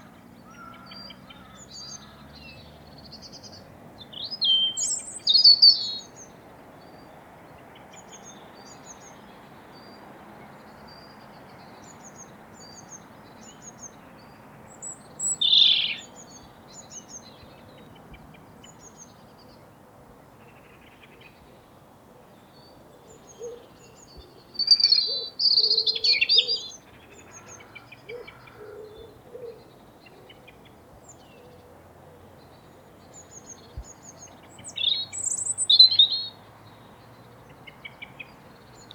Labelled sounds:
European Robin (Erithacus rubecula)
- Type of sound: song